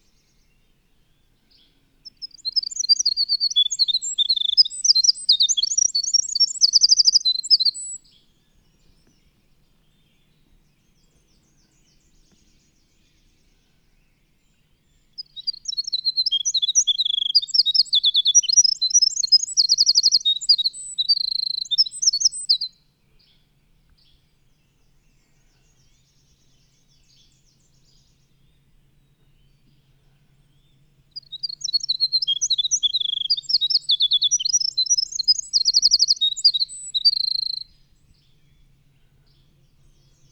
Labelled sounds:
Winter Wren (Troglodytes hiemalis)
- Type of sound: song